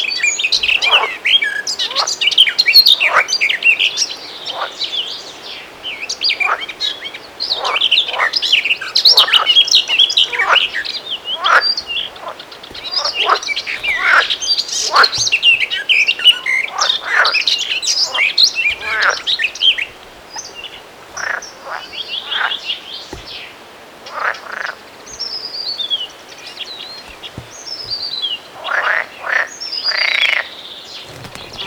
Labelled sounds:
Blyth's Reed Warbler (Acrocephalus dumetorum)
- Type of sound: song